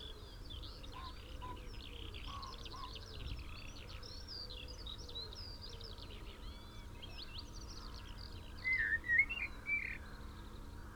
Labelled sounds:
Common Blackbird (Turdus merula)
- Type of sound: song